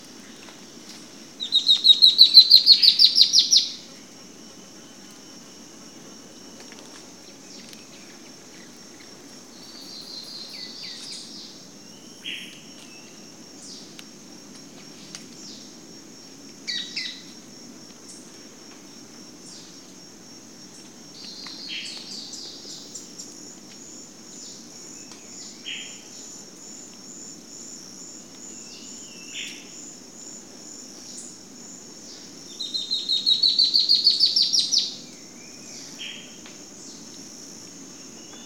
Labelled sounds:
Black-throated Antbird (Myrmophylax atrothorax)
- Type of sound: song
- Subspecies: melanura
- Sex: male
- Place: Hamburgo, Riberalta, Beni, Bolivia
- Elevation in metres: 130
- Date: 2018-07-22 10:00
- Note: Different individual to that in XC435485